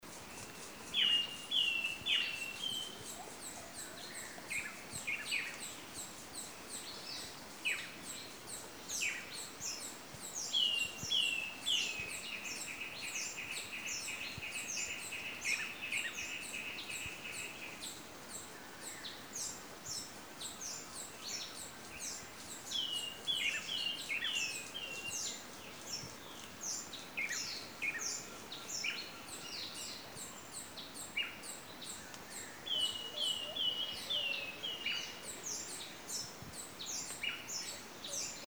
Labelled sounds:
Greenish Schiffornis (Schiffornis virescens)
- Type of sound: song
- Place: Itatiaia National Park - Donati Hotel, Brazil
- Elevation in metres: 950
- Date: 2010-10-23 08:53
- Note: Rio de Janeiro dialect